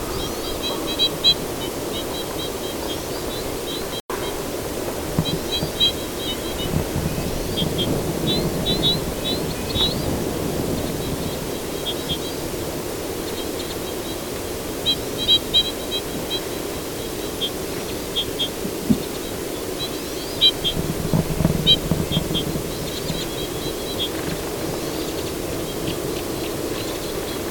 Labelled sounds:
Two-barred Crossbill (Loxia leucoptera)
- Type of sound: call
- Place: Enterprise Road, stop 5, near Lac la Hache, Cariboo, British Columbia, Canada
- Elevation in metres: 900
- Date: 2019-04-01 10:17
- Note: Various calls. Recorded in an area with extensive Douglas-firs that were laden with cones. Equipment: Sony PCM-M10, Sennheiser ME62, and a Telinga 22 inch parabola hand-held